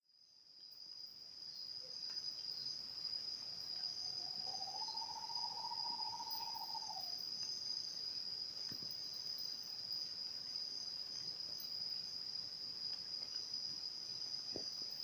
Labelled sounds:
Black-capped Screech Owl (Megascops atricapilla)
- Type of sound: song
- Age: adult
- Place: 600 hectáreas, departamento Iguazú, Misiones, Argentina
- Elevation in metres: 190
- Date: 2021-01-05 22:40
- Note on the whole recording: Un individuo vocalizando en estrato medio, en un ambiente donde aún subsisten remanentes de selva secundaria, donde se asentaron complejos hoteleros